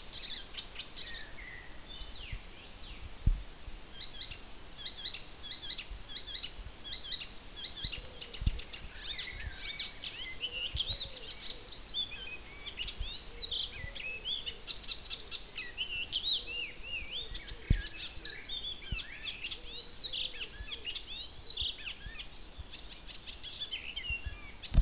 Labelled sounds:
Icterine Warbler (Hippolais icterina)
- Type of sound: song